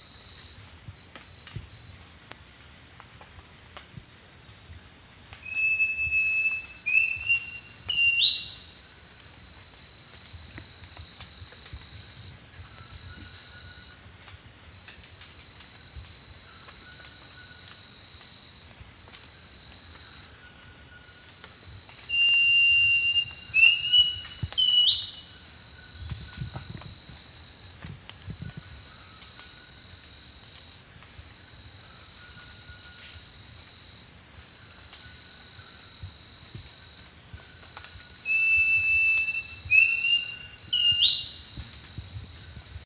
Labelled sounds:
Brown-winged Schiffornis (Schiffornis turdina)
- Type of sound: song